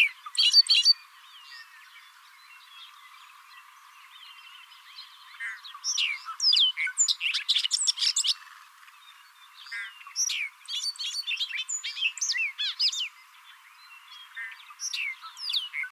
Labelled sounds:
Bobolink (Dolichonyx oryzivorus)
- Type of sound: song